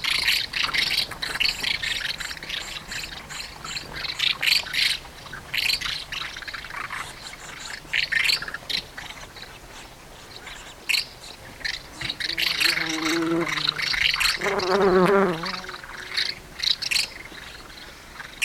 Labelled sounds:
Common House Martin (Delichon urbicum)